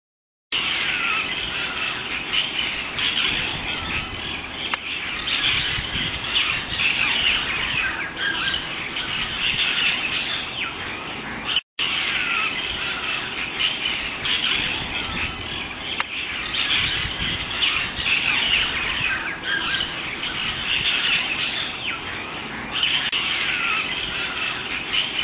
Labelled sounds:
Short-tailed Parrot (Graydidascalus brachyurus)
- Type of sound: song
- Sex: female, male
- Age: adult, juvenile
- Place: Leticia, Amazonas, Colombia
- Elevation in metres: 80
- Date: 2018-07-06 14:30
- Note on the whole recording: Se encontró una gran bandada mixta anidando (Aratinga weddellii, Graydidascalus brachyurus, Cacicus Cela y Psarocolius angustifrons) en un manchón de árboles de Yarumo y Huito, en torno a las instalaciones del Hotel Amazon On Vacation, en la isla de San José; zona rural de la ciudad de Leticia